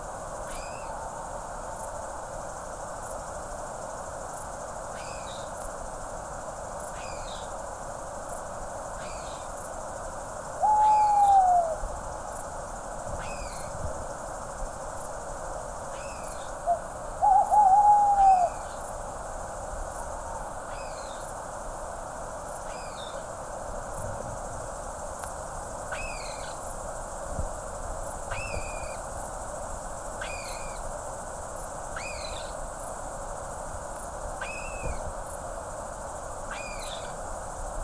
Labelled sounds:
Tawny Owl (Strix aluco)
- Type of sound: song